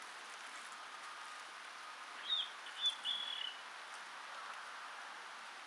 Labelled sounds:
Water Rail (Rallus aquaticus)
- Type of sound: NFC, Nocturnal Flight Call, flight call
- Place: Rochefort, Charente-Maritime, Nouvelle-Aquitaine, France
- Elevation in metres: 0
- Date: 2019-05-17 00:00